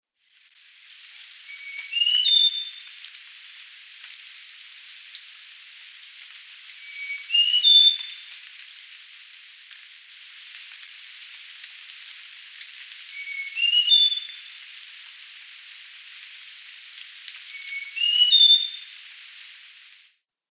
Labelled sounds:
Slaty-backed Nightingale-Thrush (Catharus fuscater)
- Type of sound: trisyllabic sound
- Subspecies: sanctaemartae
- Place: Sector minado en las antenas (PNN Sierra Nevada de Santa Marta), Vereda San Lorenzo, Mpio San Lorenzo, Magdalena, Colombia
- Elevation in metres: 2600
- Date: 2000-11-03